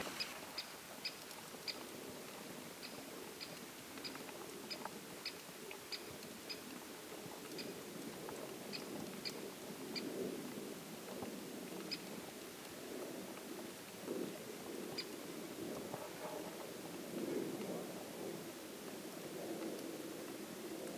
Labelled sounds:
Great Spotted Woodpecker (Dendrocopos major)
- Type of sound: call
- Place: Bellefontaine, Jura, Bourgogne-Franche-Comté, France
- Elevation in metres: 1200
- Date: 2020-12-30 10:00